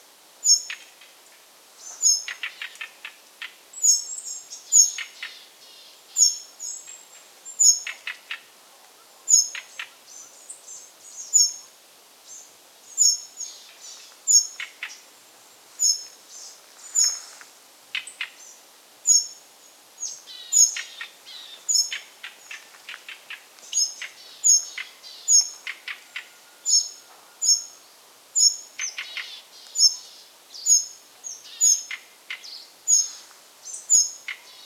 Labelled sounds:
White-throated Rock Thrush (Monticola gularis)
- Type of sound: alarm call